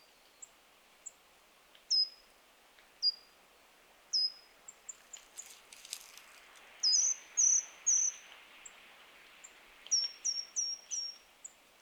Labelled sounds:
Short-toed Treecreeper (Certhia brachydactyla)